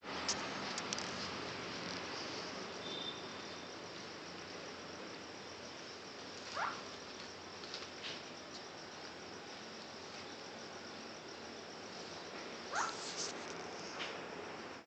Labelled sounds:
Indian Scops Owl (Otus bakkamoena)
- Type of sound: call
- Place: Bharatpur, Bharatpur, Rajasthan, India
- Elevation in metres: 180
- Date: 2016-02-12 22:30